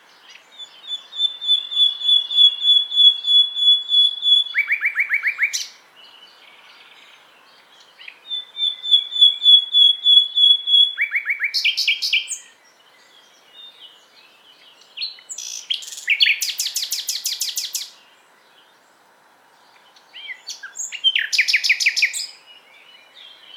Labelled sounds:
Common Nightingale (Luscinia megarhynchos)
- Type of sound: song
- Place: South Park (near Głogów), Dolnośląskie Voivodeship, Poland
- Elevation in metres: 110
- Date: 2022-05-03 6:20